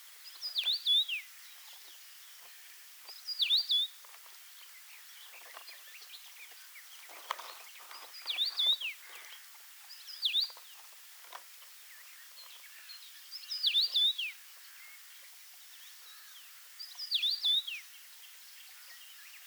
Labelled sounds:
Common Rosefinch (Carpodacus erythrinus)
- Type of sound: song
- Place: Tähtvere Parish, Tartu maakond, Estonia
- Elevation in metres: 30
- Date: 2020-07-05 05:00